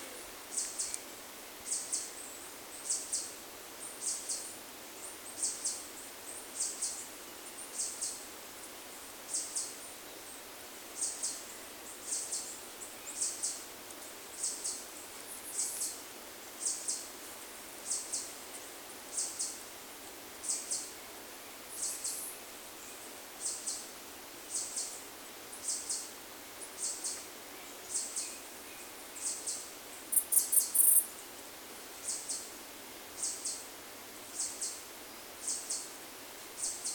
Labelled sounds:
Lesser Violetear (Colibri cyanotus)
- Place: La Cristalina (Neira, Caldas), Colombia
- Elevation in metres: 2500
- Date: 2024-02-26 16:00